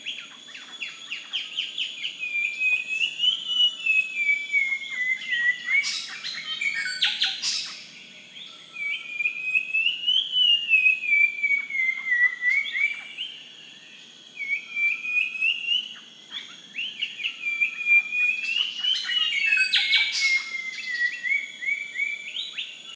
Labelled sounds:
Rufous-crowned Babbler (Malacopteron magnum)
- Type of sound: song